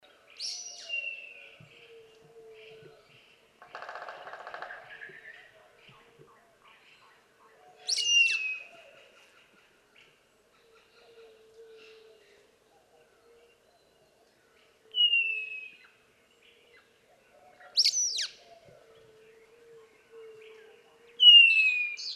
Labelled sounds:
Rufous-backed Thrush (Turdus rufopalliatus)
- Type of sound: call
- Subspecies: rufopalliatus
- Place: Cañón Cieneguilla, Alamos, Sonora, MX, Mexico
- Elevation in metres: 400
- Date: 2018-05-14 06:16
- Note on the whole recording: interval shortened at 0:33 and 1:14; up to three Rufous-backed Robins seen during this recording; mostly high whistles, but also some chup type calls, some in series